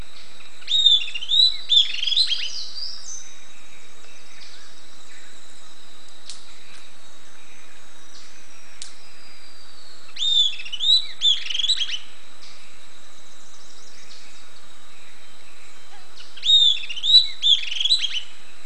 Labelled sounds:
Southern Antpipit (Corythopis delalandi)
- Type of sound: song
- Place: Guatambú, Santa Catarina, Brazil
- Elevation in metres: 320
- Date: 2011-05-24 08:33